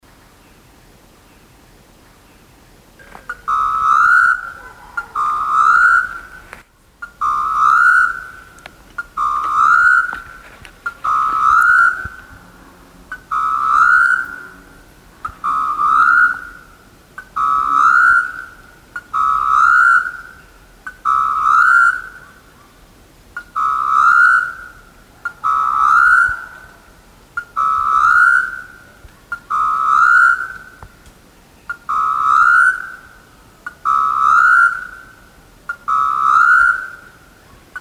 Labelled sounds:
Hispaniolan Nightjar (Antrostomus ekmani)
- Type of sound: song
- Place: Rabo de Gato, Independencia, Dominican Republic
- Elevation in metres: 400
- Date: 2018-02-25 05:30